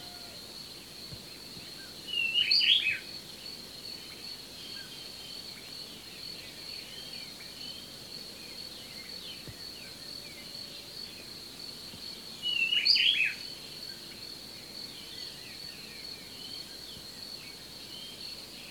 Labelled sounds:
Speckle-breasted Wren (Pheugopedius sclateri)
- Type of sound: song